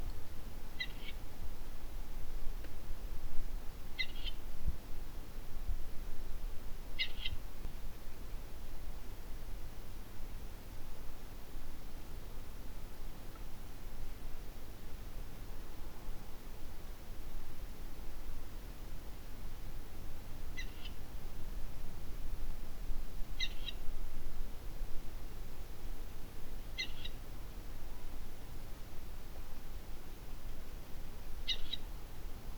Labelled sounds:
Grey Partridge (Perdix perdix)
- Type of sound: song
- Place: Brandenburg (near Märkisch Luch), Brandenburg, Germany
- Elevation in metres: 30
- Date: 2018-09-01 15:00